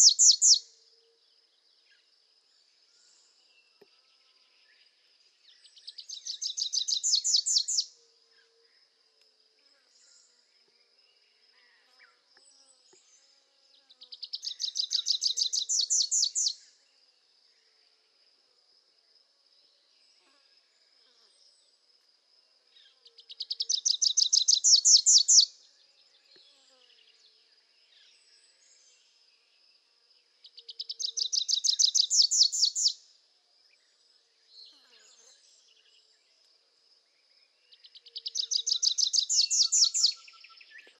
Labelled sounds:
Rufous-capped Warbler (Basileuterus rufifrons)
- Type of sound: song